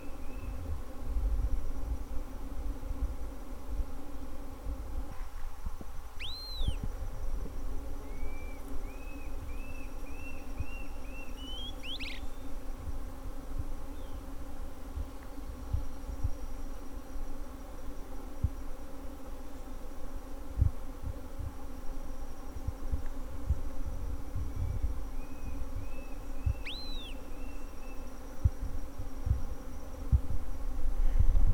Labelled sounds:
Long-tailed Tyrant (Colonia colonus)
- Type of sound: song